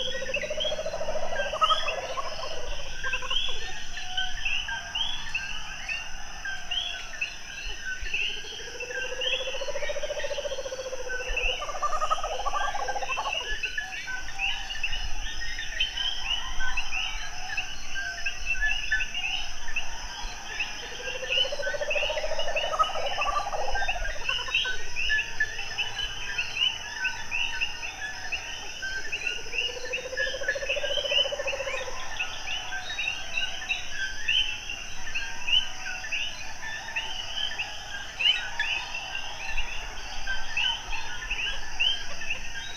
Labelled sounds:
Puerto Rican Owl (Gymnasio nudipes)
- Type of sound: song